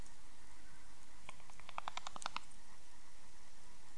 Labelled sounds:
Short-eared Owl (Asio flammeus)
- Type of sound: wing-clapping
- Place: Lawki Swamp, Biebrza NP, Gm. Trzcianne, moniecki, podlaskie, Poland
- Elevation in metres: 100
- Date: 2020-05-20 21:45